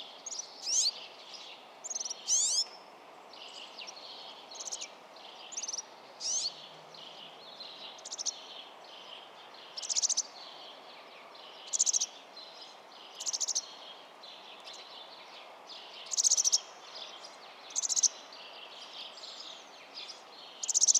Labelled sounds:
European Serin (Serinus serinus)